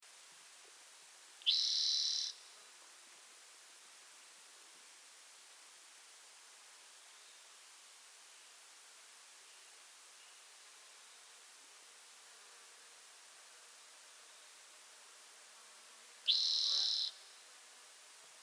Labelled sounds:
Spotted Towhee (Pipilo maculatus)
- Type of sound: song
- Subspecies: umbraticola
- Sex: male
- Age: adult
- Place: Mike's Sky Rancho, Sierra San Pedro Martir, Baja California, Mexico
- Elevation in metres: 1200
- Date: 2021-05-18 18:27
- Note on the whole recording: off-mic for the first third until I figured out where it was, which was 12 m up in a 15 m pinyon pine; another bird called off to the side (not audible to me now); calm evening; interval shortened at 2:50, excerpted from the flicker recording, the flicker now on top of the same tree